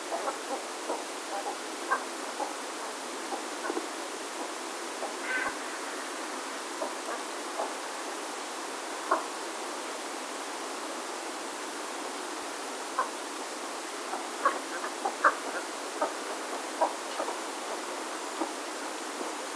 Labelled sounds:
Western Cattle Egret (Bubulcus ibis)
- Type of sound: call